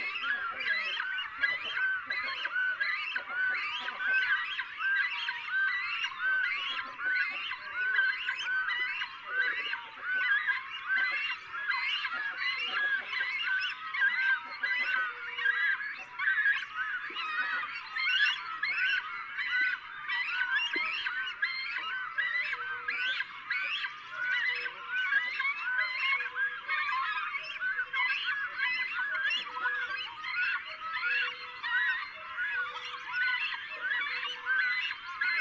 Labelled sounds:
Great Cormorant (Phalacrocorax carbo)